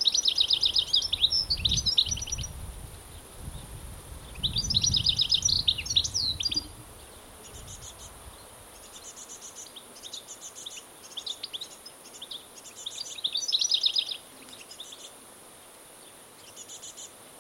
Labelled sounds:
European Goldfinch (Carduelis carduelis)
- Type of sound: song